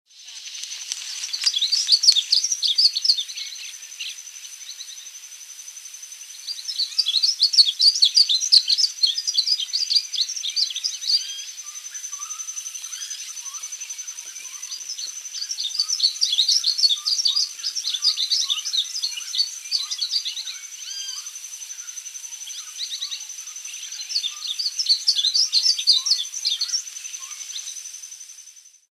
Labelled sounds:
Glaucous-blue Grosbeak (Cyanoloxia glaucocaerulea)
- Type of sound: song
- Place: Isla Martin Garcia, Buenos Aires, Argentina
- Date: 2006-11-19